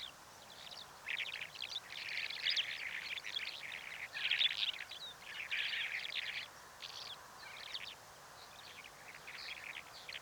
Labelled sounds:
Calandra Lark (Melanocorypha calandra)